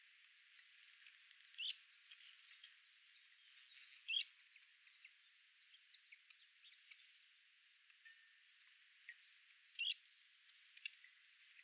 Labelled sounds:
Water Pipit (Anthus spinoletta)
- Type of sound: call
- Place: Micigliano, Provincia di Rieti, Lazio, Italy
- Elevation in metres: 1800
- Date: 2015-07-07 12:00